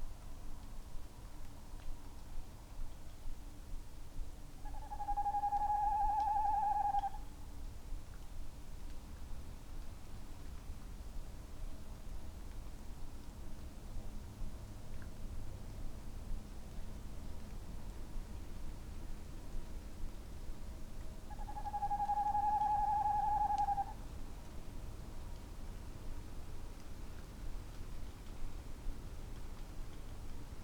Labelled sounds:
Tawny Owl (Strix aluco)